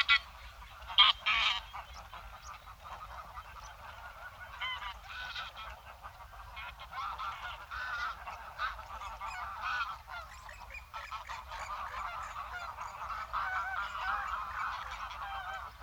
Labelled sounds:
Greylag Goose (Anser anser)